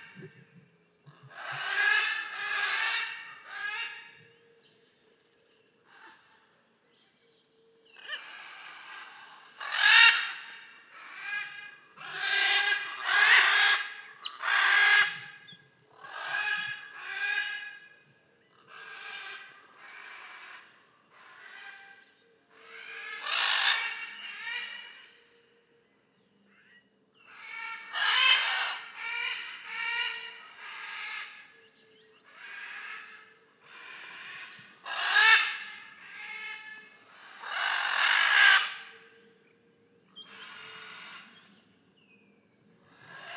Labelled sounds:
Military Macaw (Ara militaris)
- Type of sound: call